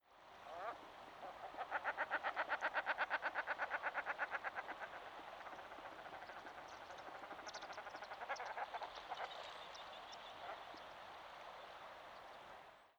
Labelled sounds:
Common Shelduck (Tadorna tadorna)
- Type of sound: song
- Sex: male
- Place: Hel, Puck County, Pomeranian Voivodeship, Poland
- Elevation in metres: 0
- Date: 2023-04-22 12:40